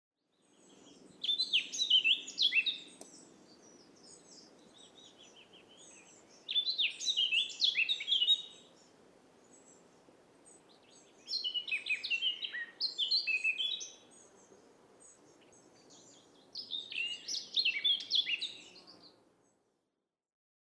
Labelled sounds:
Eurasian Blackcap (Sylvia atricapilla)
- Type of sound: song
- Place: Tynset, Hedmark, Norway
- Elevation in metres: 950
- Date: 2016-06-19 13:38